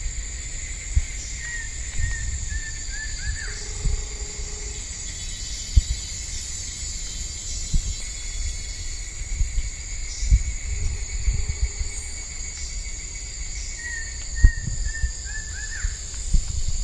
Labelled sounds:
Mouse-colored Antshrike (Thamnophilus murinus)
- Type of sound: song
- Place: Allpahuayo-Mishana reserve, Loreto, Peru
- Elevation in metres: 100
- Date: 2006-10-09 09:00